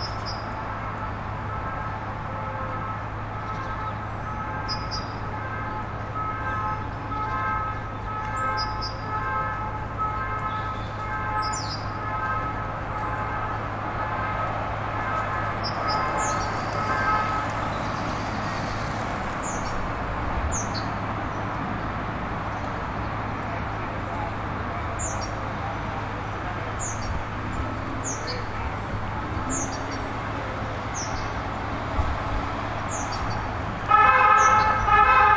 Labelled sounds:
Great Tit (Parus major)
- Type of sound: call